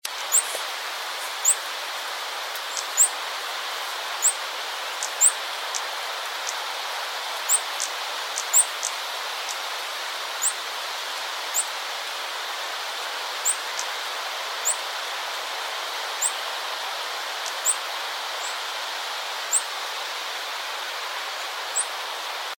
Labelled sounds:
White-bellied Hummingbird (Elliotomyia chionogaster)
- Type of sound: call
- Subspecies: chionogaster
- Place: Pariahuanca, below town near bridge, Junin dept., Peru
- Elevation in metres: 1900
- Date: 2008-06-13 12:25